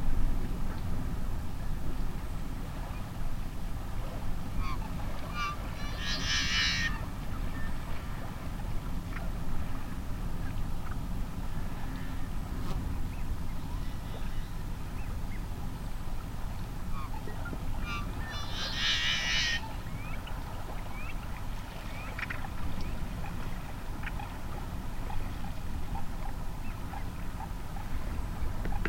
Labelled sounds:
Yellow-headed Blackbird (Xanthocephalus xanthocephalus)
- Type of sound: song